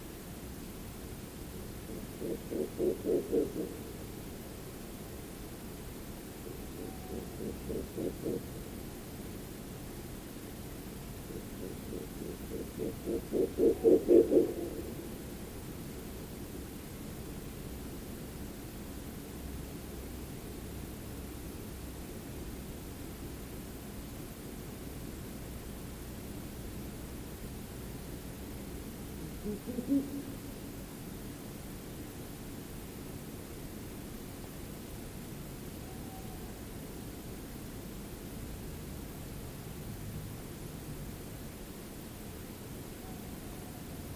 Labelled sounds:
Ural Owl (Strix uralensis)
- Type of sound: song